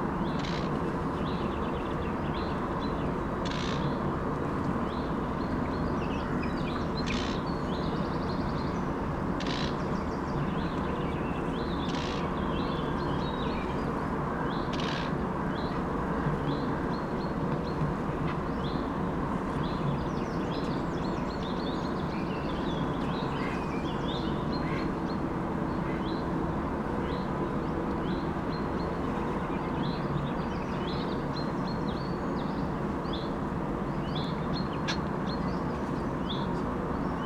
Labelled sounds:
Eurasian Reed Warbler (Acrocephalus scirpaceus)